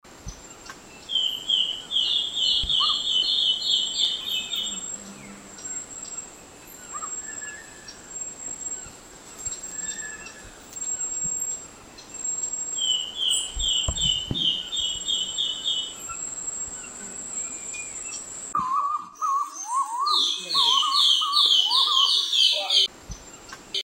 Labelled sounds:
Bare-crowned Antbird (Gymnocichla nudiceps)
- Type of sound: song
- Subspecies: sanctamartae
- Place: El Paujil Bird Reserve, Dept of Boyaca & Santander, Colombia
- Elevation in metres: 450
- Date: 2011-11-05 9:00